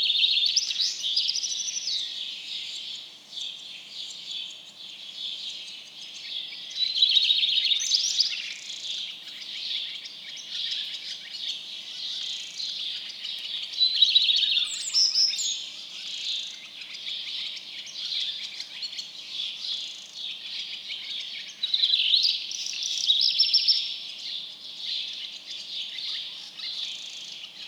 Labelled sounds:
Common Redstart (Phoenicurus phoenicurus)